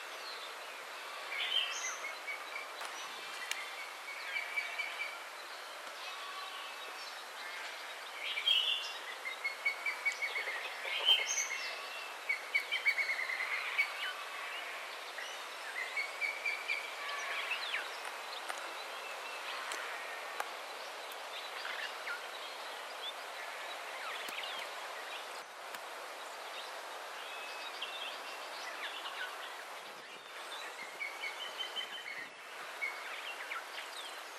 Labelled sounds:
Wahlberg's Eagle (Hieraaetus wahlbergi)
- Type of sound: call
- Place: Grahamstown, Western District, Eastern Cape, South Africa
- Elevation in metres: 500
- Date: 2017-10-15 12:00
- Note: Bird seen flying into very tall Eucalyptus tree where the pair usually nest in summer. This pair are rarities in this area and have been seen there for the past 3 summers